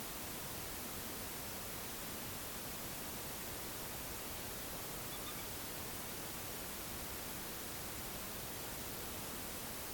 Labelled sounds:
Common Moorhen (Gallinula chloropus)
- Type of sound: nocturnal flight call
- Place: Galashiels, Scottish Borders, Scotland, United Kingdom
- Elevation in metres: 130
- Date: 2021-03-15 00:17
- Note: Nocturnal Flight Recording. Possibly Little Grebe? No modifications made to recording